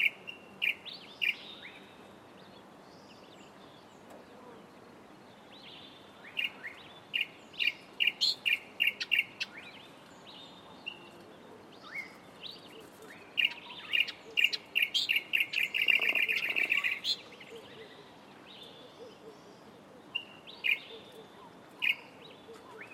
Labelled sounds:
Little Rush Warbler (Bradypterus baboecala)
- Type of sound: call